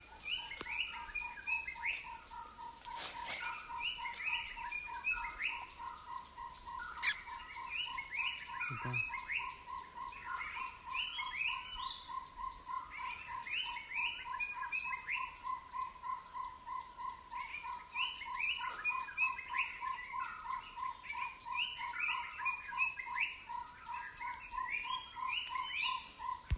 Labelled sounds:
Chestnut-backed Owlet (Glaucidium castanotum)
- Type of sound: song
- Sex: male
- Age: adult
- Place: Kotapola, Matara, Southern Province, Sri Lanka
- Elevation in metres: 280
- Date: 2020-03-05 07:30